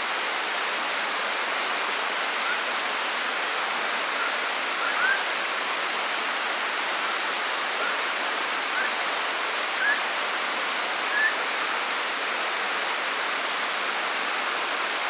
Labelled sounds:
Whitehead's Trogon (Harpactes whiteheadi)
- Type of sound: call